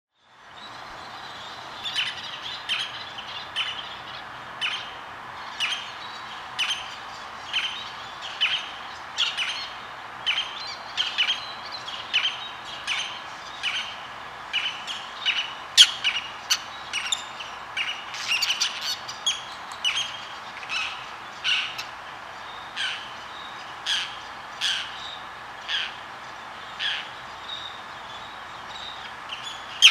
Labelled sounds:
Roseate Tern (Sterna dougallii)
- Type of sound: call, flight call
- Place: Marathon, Monroe, Florida, United States
- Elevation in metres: 0
- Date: 2014-05-25 06:42
- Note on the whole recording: a few in flight, one perched on building and called after 0:33 flying around building where they nest, Least Tern faint in background